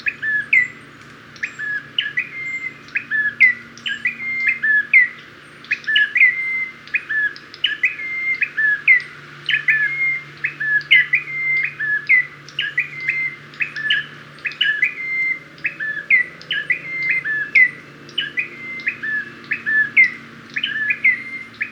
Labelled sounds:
Rufous-tailed Tailorbird (Orthotomus sericeus)
- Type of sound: song